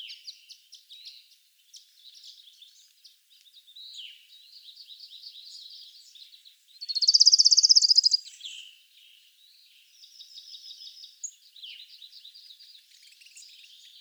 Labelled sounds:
Orange-crowned Warbler (Leiothlypis celata)
- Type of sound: song